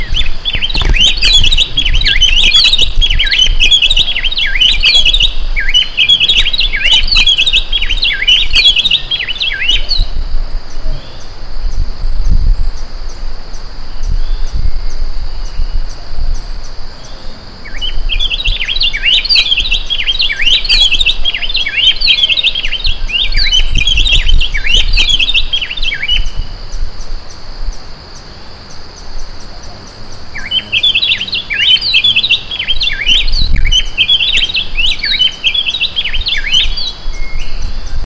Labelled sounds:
Grey-breasted Wood Wren (Henicorhina leucophrys)
- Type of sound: song
- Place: Cusuco National Park, Honduras
- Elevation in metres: 650
- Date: 2016-03-11 07:00
- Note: 2 individuals singing at each other from close quarters